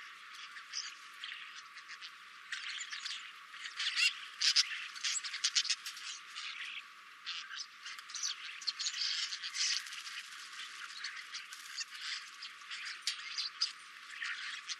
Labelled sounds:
Common Starling (Sturnus vulgaris)
- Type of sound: call